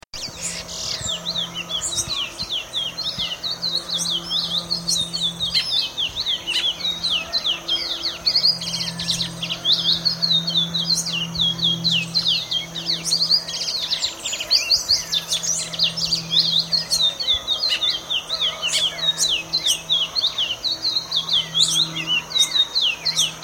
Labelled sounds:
Variable Seedeater (Sporophila corvina)
- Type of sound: song
- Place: La Mesa, Cocle Province, Panama
- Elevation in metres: 800
- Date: 2007-06-14 9:00